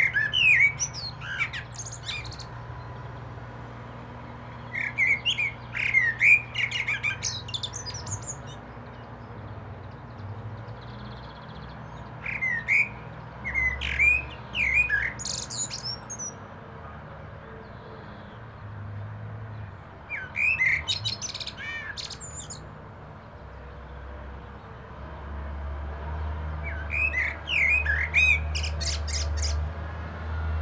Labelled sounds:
Common Blackbird (Turdus merula)
- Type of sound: song